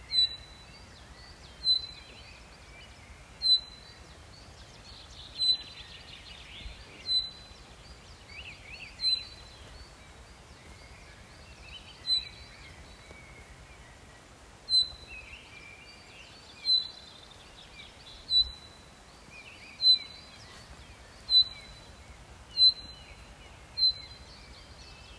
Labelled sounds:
Common Chaffinch (Fringilla coelebs)
- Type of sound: call